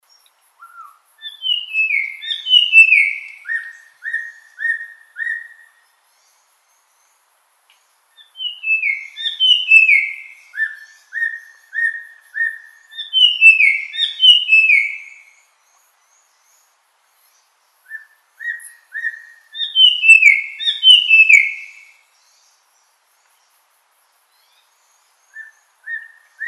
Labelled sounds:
Rüppell's Robin-Chat (Cossypha semirufa)
- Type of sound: song
- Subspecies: intercedens
- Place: Taita Hills, Ngangao Forest, Kenya
- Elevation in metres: 1800
- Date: 2012-01-10